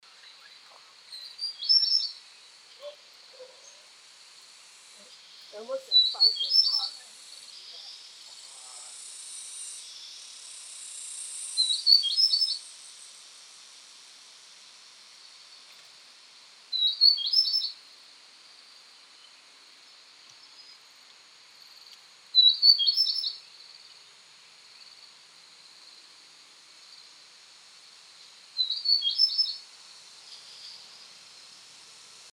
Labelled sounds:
Huet's Fulvetta (Alcippe hueti)
- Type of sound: call
- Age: adult
- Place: Hong Kong, Tsuen Wan District, New Territories, China
- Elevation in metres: 220
- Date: 2017-06-25 10:05